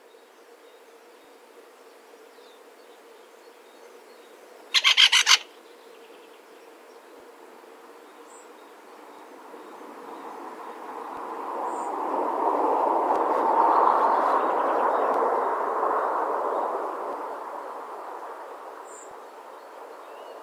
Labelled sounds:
Great Spotted Woodpecker (Dendrocopos major)